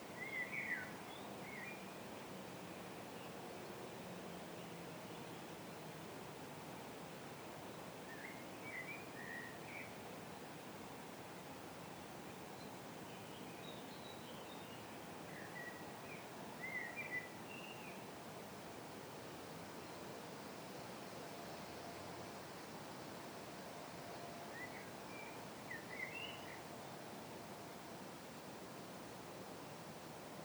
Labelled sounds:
Common Blackbird (Turdus merula)
- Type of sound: song